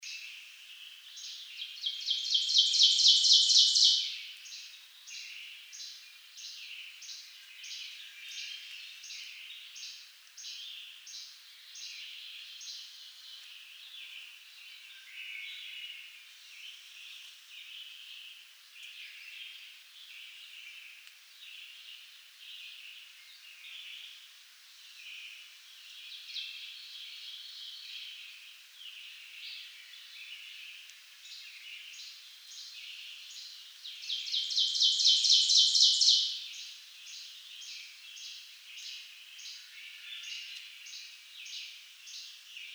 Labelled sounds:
Ovenbird (Seiurus aurocapilla)
- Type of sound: song
- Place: Luyben Mainline Access Road, Liard Highway, British Columbia, Canada
- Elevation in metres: 600
- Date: 2014-06-16 08:42
- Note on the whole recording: Individual No 2 recorded today (may have been one that was off-mic in earlier recording today); singing in successional Populus